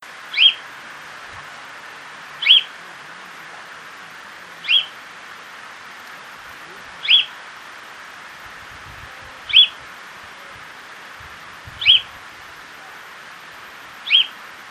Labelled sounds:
Lesser Elaenia (Elaenia chiriquensis)
- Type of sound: call
- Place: Pirenópolis, Goiás, Sítio lavrinhas, Brazil
- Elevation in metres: 1100
- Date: 2021-12-27 11:22